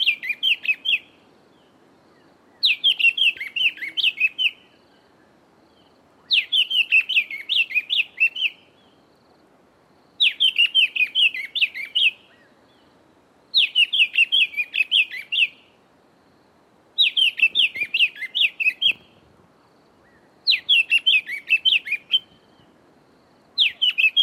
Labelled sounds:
White-browed Scrub Robin (Cercotrichas leucophrys)
- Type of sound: song